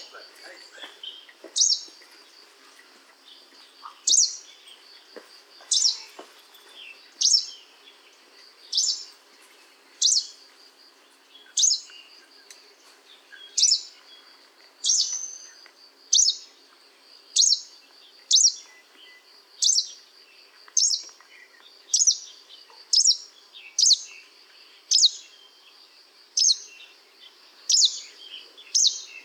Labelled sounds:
Greenish Warbler (Phylloscopus trochiloides)